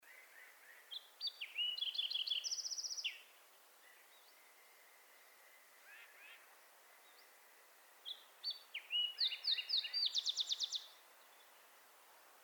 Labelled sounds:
Thick-billed Fox Sparrow (Passerella megarhyncha)
- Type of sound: song
- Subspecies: stephensi
- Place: La Corona Arriba, Sierra San Pedro Martir, Baja California, Mexico
- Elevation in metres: 2400
- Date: 2001-06-16